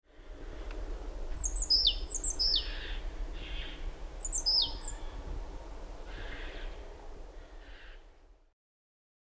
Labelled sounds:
Great Tit (Parus major)
- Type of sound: call
- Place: Gmina Lipowiec Kościelny, mławski, mazowieckie, Poland
- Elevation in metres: 180
- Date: 2018-03-09 08:00